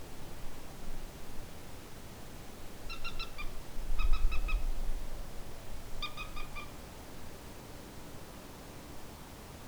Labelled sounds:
Common Moorhen (Gallinula chloropus)
- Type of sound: nocturnal flight call
- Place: Drachten, Smallingerland, Friesland, Netherlands
- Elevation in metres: 0
- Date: 2023-03-09 02:00